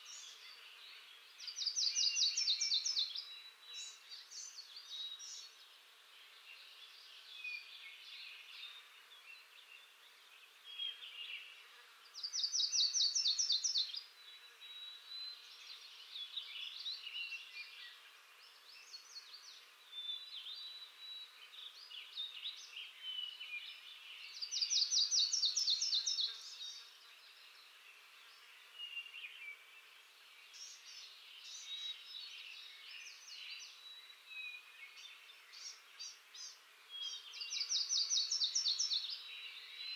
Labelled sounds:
Virginia's Warbler (Leiothlypis virginiae)
- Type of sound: song